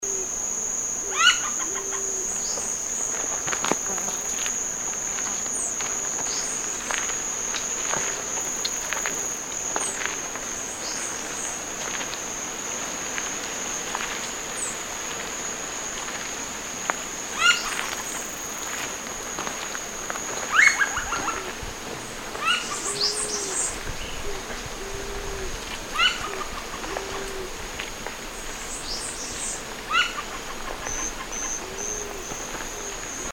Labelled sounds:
Kaempfer's Woodpecker (Celeus obrieni)
- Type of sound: song, song of a pair
- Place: Pium, Tocantins State, Brazil
- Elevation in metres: 220
- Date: 2008-07-05 16:00